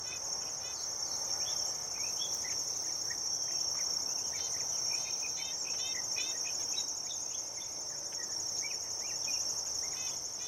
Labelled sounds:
Red-breasted Nuthatch (Sitta canadensis)
- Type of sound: call
- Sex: male
- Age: adult
- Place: Cincinnati, Hamilton County, Ohio, United States
- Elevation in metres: 180
- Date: 2021-09-28 09:45
- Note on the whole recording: Bird calling from Eastern Hemlock. Foraging with chickadees. Bird glimpsed on this second of three recordings